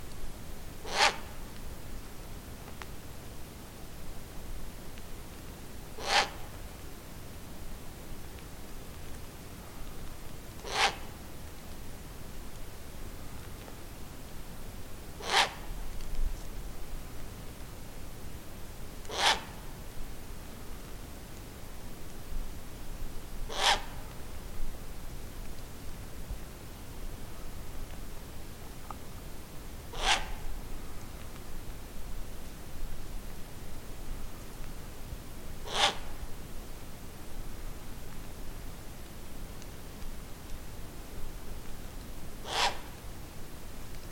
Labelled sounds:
Ural Owl (Strix uralensis)
- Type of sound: call
- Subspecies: macroura
- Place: Fony, Gönc District, Borsod-Abaúj-Zemplén, Hungary
- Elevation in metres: 650
- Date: 2019-03-23 20:43